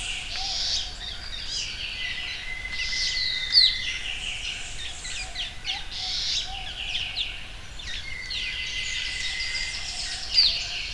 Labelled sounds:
Dot-winged Antwren (Microrhopias quixensis)